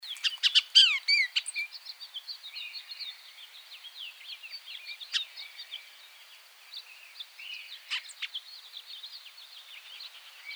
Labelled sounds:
Bullock's Oriole (Icterus bullockii)
- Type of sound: call, dawn song
- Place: Portal, Arizona, United States
- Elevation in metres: 1400
- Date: 2013-06-18 04:42
- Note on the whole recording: song from inside mesquite, another rattling nearby; probably same bird as taped on some other mornings